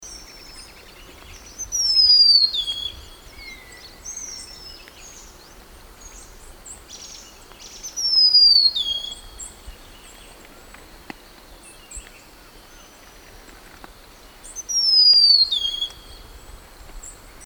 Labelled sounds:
Chestnut-bellied Mountain Tanager (Dubusia castaneoventris)
- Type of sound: song
- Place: Sacramento Alto, La Paz, BO, Bolivia
- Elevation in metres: 2500
- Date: 2019-10-02 09:45